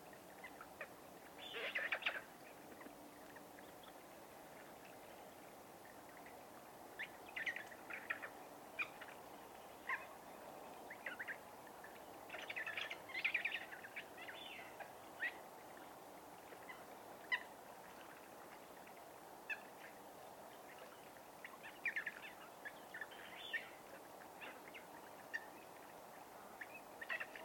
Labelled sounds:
Black-tailed Godwit (Limosa limosa)
- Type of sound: call